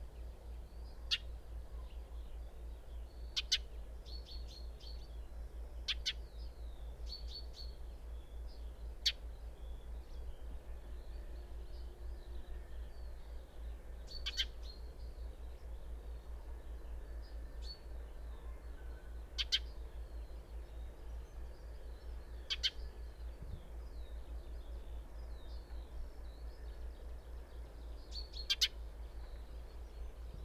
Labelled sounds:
Eurasian Tree Sparrow (Passer montanus)
- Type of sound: call